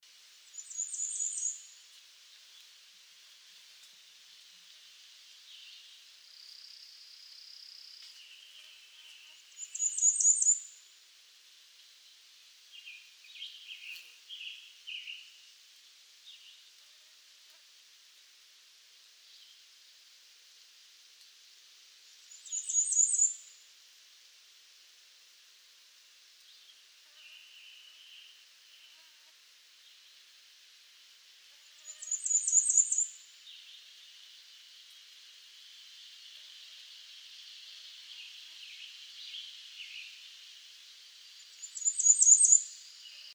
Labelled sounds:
Bay-breasted Warbler (Setophaga castanea)
- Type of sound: song
- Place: Fort Nelson, British Columbia, Canada
- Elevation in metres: 460
- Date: 2014-06-17 11:39
- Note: high in canopy of aspens; unlike my troubles with this species at Beaver Lake, this bird was actually seen! At Ft. Nelson Demonstration Forest. 2nd recording of this individual